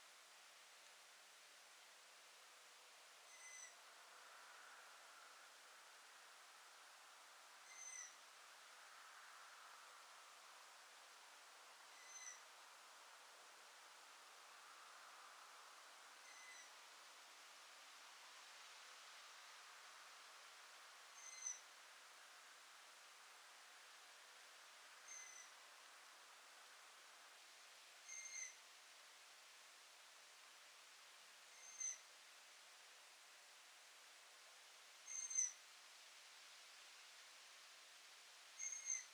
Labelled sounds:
Long-eared Owl (Asio otus)
- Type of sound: call